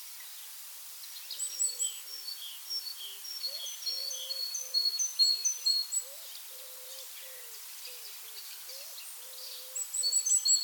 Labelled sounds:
Common Firecrest (Regulus ignicapilla)
- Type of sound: call, song
- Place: Thuringia (near Bad Langensalza), Thüringen, Germany
- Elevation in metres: 190
- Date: 2017-04-06 10:00
- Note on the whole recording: sharply noise-reduced and high-pass-filtered at 400 Hz with hard roloff 48 dB and at 5.000 Hz with roloff 12 dB by audacity